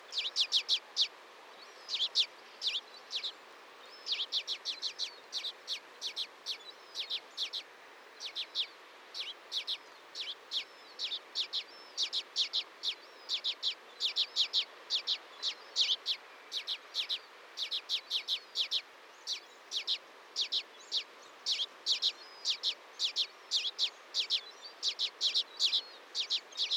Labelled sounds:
Common Linnet (Linaria cannabina)
- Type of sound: begging call, call, flight call
- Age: juvenile
- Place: Ouessant, Finistère, Bretagne, France
- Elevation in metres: 20
- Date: 2020-08-16 09:00